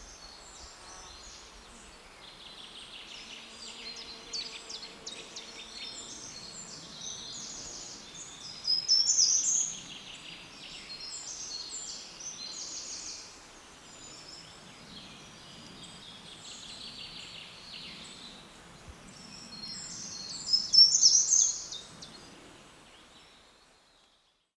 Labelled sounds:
Short-toed Treecreeper (Certhia brachydactyla)